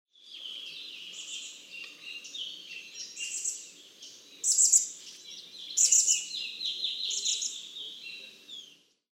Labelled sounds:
Vernal Hanging Parrot (Loriculus vernalis)
- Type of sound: call
- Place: Deshadan Mountain Resort, Munnar, Idukki County, Kerala, India
- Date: 2017-04-14 16:00